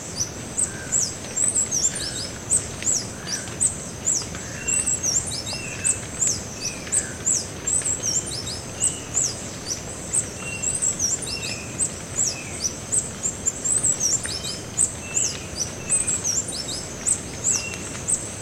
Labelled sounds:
Stripe-throated Hermit (Phaethornis striigularis)
- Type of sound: song